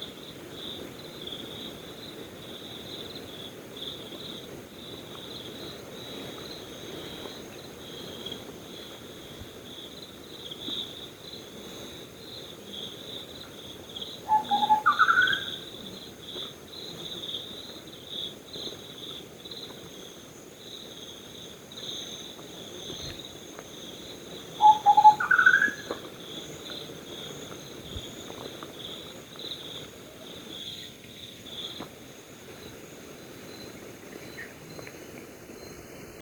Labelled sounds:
Indian Scimitar Babbler (Pomatorhinus horsfieldii)